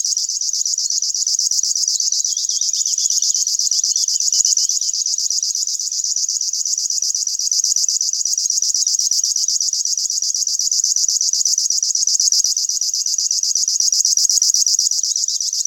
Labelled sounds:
River Warbler (Locustella fluviatilis)
- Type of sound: song